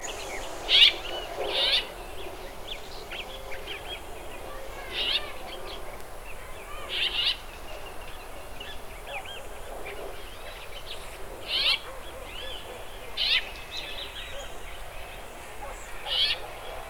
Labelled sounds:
Boucard's Wren (Campylorhynchus jocosus)
- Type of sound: call
- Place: Yagul, Oaxaca, Mexico
- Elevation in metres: 1500
- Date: 2001-03-20 11:00
- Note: ID certainty 100%. (Archiv. tape 125 side A track 12 seq. A)